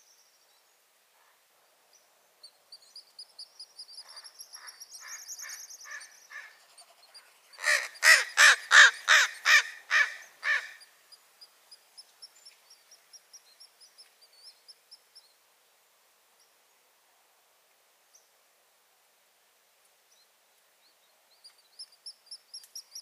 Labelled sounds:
Pigeon Guillemot (Cepphus columba)